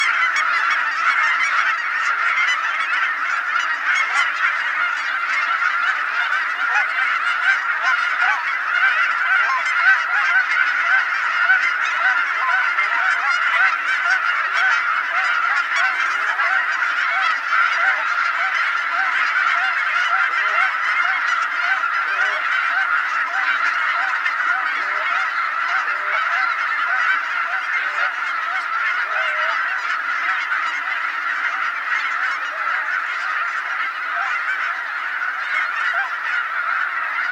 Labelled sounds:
Cackling Goose (Branta hutchinsii)
- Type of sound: call
- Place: Othello, Grant County, Washington, United States
- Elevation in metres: 220
- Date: 2019-04-12 07:30
- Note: HUGE mixed flock of Sandhill Cranes, Cackling Geese, Tundra Swans, Snow Geese (thousands of each and a single White Fronted Goose) in a field of corn stubble. Cacklers formed a separate flock below snow geese